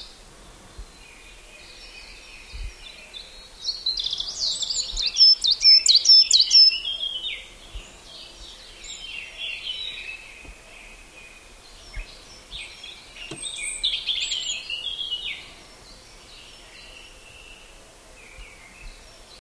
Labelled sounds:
Coal Tit (Periparus ater)